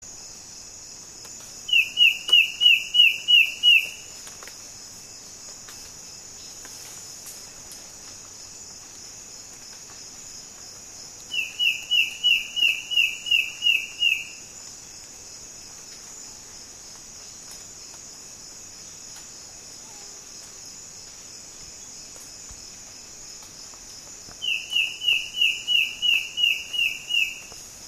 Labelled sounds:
Black-headed Antbird (Percnostola rufifrons)
- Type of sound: song
- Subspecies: minor
- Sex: male
- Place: San Rafael, El Encanto, Amazonas, Colombia
- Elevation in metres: 140
- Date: 2017-02-06 08:00